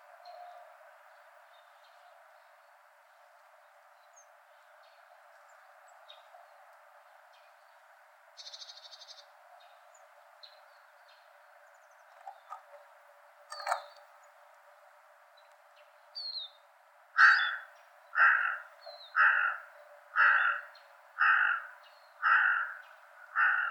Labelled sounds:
Carrion Crow (Corvus corone)
- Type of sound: call